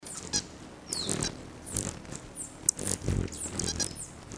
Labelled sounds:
Violet-capped Hummingbird (Goldmania violiceps)
- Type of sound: call
- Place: Altos del Torreón, Altos de Cerro Azul, Panama
- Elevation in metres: 800
- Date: 2011-12-07
- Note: Feeding bird